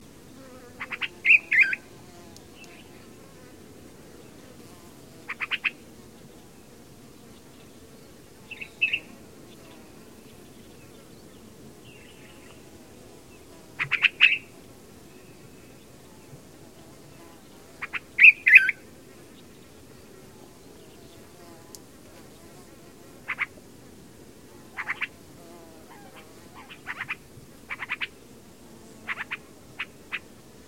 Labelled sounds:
White-spectacled Bulbul (Pycnonotus xanthopygos)
- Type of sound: call
- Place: Wadi Ash Shuwaymiyyah, Oman
- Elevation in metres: 170
- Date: 2018-11-14 07:00